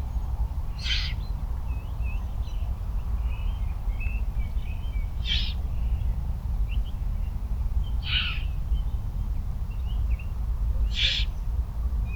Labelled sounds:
Eurasian Eagle-Owl (Bubo bubo)
- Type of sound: begging call